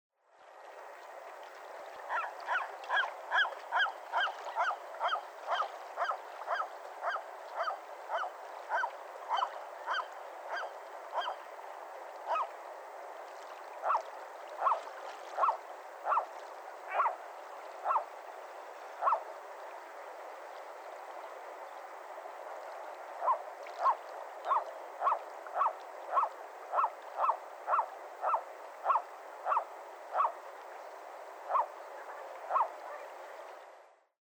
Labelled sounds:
Western Gull (Larus occidentalis)
- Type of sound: call
- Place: J Street Marina, Chula Vista, San Diego Co, California, United States
- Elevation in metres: 0
- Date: 2012-12-02 06:18